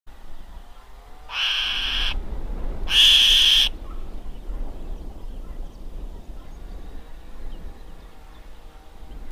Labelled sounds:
Black-winged Kite (Elanus caeruleus)
- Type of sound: call, flight call
- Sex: female, male
- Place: espartinas, sevilla, andalucía, Spain
- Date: 2017-01-07